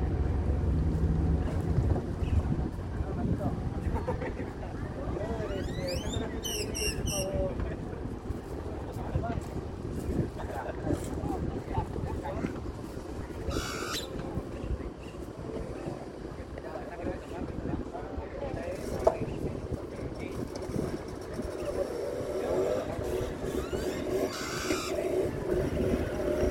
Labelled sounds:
Great-tailed Grackle (Quiscalus mexicanus)